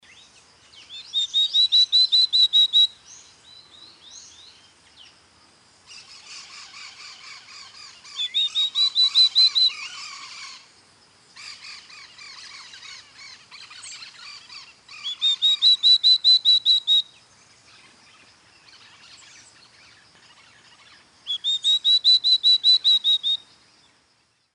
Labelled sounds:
Tropical Gnatcatcher (Polioptila plumbea)
- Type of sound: song
- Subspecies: atricapilla
- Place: Pirapora, MG. Córrego dos Ovos, Brazil
- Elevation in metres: 540
- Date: 1999-12-17 08:45
- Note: Córrego dos Ovos, 5 km north of Rio das Velhas. Gallery forest in caatinga. Male